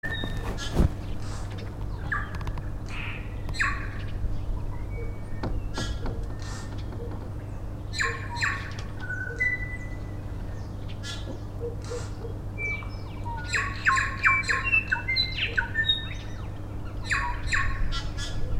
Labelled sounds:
New Zealand Bellbird (Anthornis melanura)
- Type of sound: call, song
- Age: adult
- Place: Milnthorp, Golden Bay, Tasman District, Tasman, New Zealand
- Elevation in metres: 10
- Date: 2016-06-01 14:00
- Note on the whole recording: Recorded at Milnthorp in Golden Bay, top north-west of the South Island. NZ Bellbirds, bit of noise from local houses